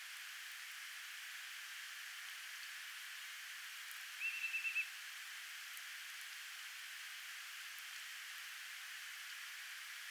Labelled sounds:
Eurasian Whimbrel (Numenius phaeopus)
- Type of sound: nocturnal flight call
- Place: Albussac, Corrèze, Nouvelle-Aquitaine, France
- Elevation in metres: 440
- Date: 2021-04-11 01:37